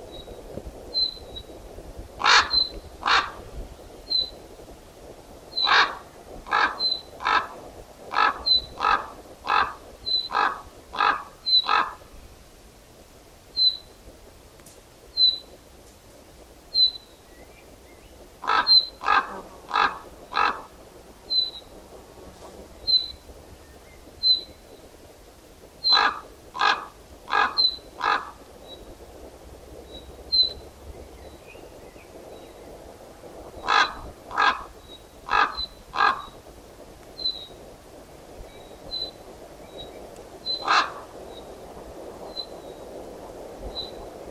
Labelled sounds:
Northern Raven (Corvus corax)
- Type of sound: call